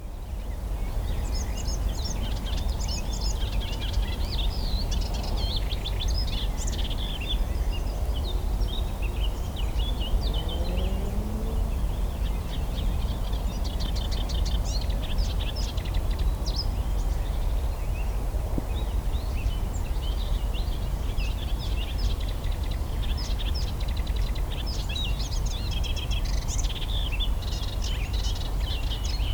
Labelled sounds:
Melodious Warbler (Hippolais polyglotta)
- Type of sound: song
- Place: Pregnin, Ain, France
- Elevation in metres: 460
- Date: 2013-06-27 09:00